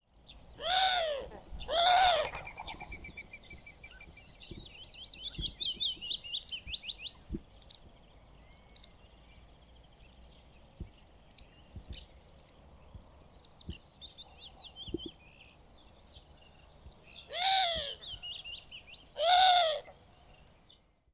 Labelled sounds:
Eurasian Collared Dove (Streptopelia decaocto)
- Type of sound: alarm call, call
- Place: Mora Municipality, Dalarnas län, Sweden
- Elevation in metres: 280
- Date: 2023-05-13 07:20